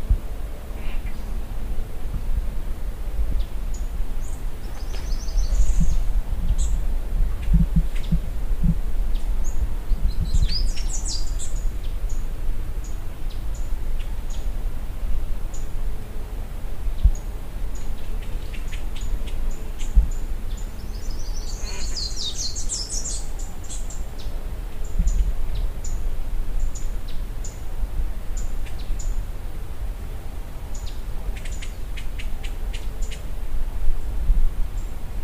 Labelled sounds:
Golden-crowned Warbler (Basileuterus culicivorus)